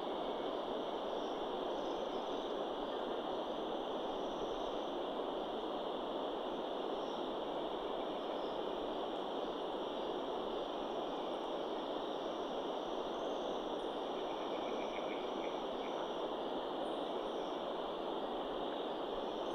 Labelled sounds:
Usambara Eagle-Owl (Bubo vosseleri)
- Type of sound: song